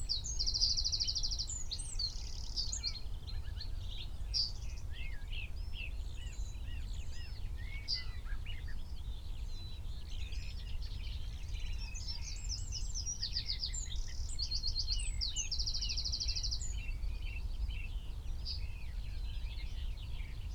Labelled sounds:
Song Thrush (Turdus philomelos)
- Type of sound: song